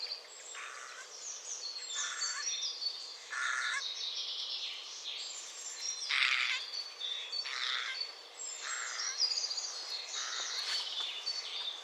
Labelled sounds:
Eurasian Jay (Garrulus glandarius)
- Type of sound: call, song
- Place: Forêt Domaniale des Trois Pignons (near Arbonne-la-Forêt), Seine-et-Marne, Île-de-France, France
- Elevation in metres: 70
- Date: 2020-05-12 06:00